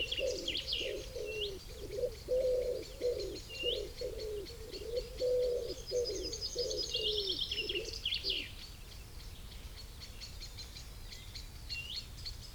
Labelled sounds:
Willow Warbler (Phylloscopus trochilus)
- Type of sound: call
- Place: Ryedale District (near West Lutton), North Yorkshire, England, United Kingdom
- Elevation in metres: 100
- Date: 2016-06-21 06:22